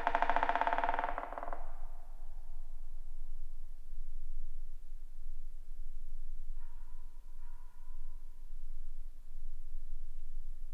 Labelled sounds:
White-backed Woodpecker (Dendrocopos leucotos)
- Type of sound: drumming